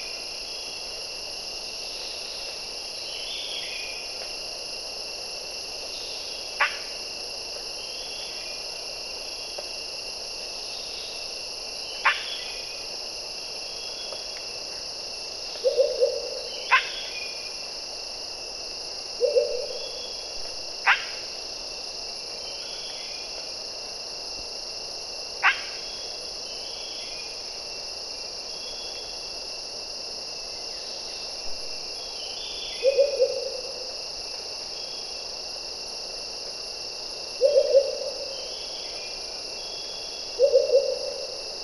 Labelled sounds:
Black-faced Coucal (Centropus melanops)
- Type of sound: song